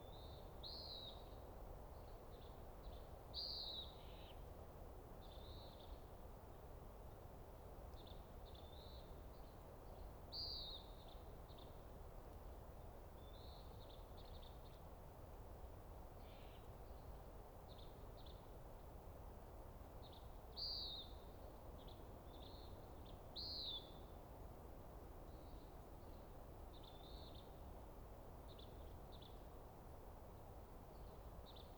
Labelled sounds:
Western Wood Pewee (Contopus sordidulus)
- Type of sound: call